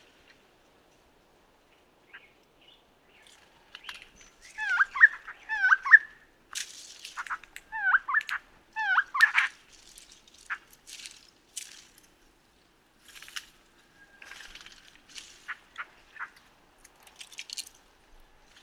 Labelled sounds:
Spotted Wren (Campylorhynchus gularis)